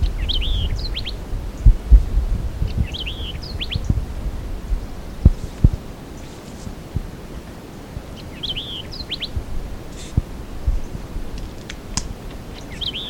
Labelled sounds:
White-eyed Vireo (Vireo griseus)
- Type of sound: song